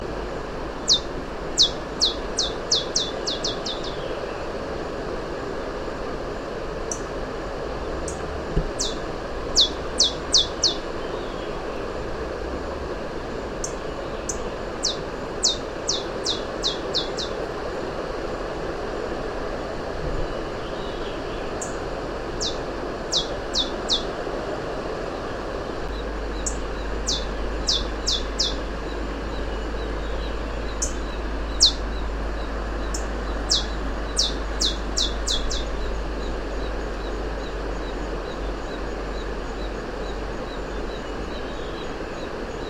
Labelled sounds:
Olive Sparrow (Arremonops rufivirgatus)
- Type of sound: song
- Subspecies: crassirostris
- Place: Mecayapan, Mecayapan, Veracruz, Mexico
- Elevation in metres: 320
- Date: 2017-06-26 19:00